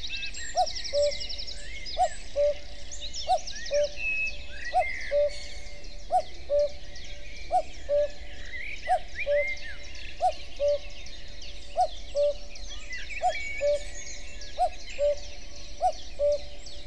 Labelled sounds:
Common Cuckoo (Cuculus canorus)
- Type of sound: song